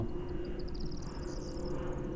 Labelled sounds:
Corn Bunting (Emberiza calandra)
- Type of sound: song
- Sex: male
- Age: adult
- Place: Ins, Canton Bern, Switzerland
- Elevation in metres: 430
- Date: 2023-04-30